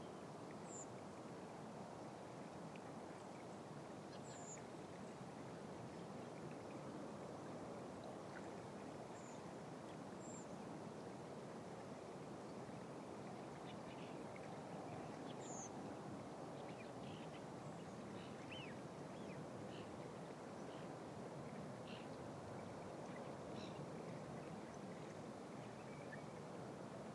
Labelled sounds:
Fieldfare (Turdus pilaris)
- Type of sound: flight call